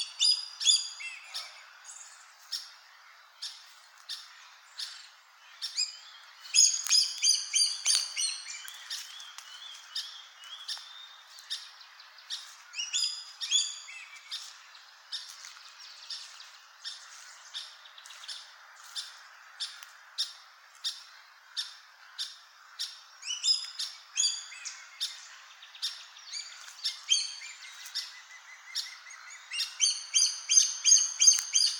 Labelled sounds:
Common Black Hawk (Buteogallus anthracinus)
- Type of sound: song